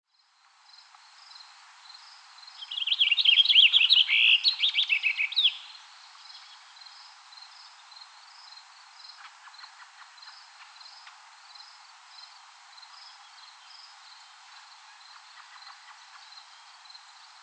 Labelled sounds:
Cassin's Finch (Haemorhous cassinii)
- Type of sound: song
- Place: McKinney Rd, Oliver, British Columbia, Canada
- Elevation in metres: 600
- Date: 2015-05-23 20:30